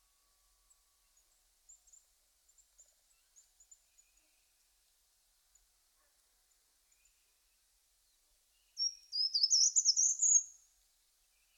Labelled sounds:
Short-toed Treecreeper (Certhia brachydactyla)